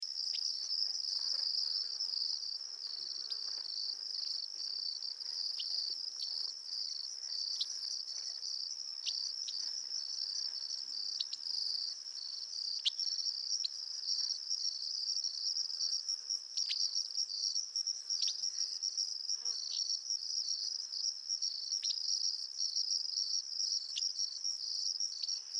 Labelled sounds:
Dickcissel (Spiza americana)
- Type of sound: call
- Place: San Simon Cienega, Cochise County, Arizona, United States
- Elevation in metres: 1100
- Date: 2021-09-15 08:24
- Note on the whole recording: two birds, primarily one bird on top of a 2 m mesquite, eventually joining another bird; both individuals giving both chips (mostly) and buzzes; some Blue Grosbeak chinks; eventually four birds that took of silently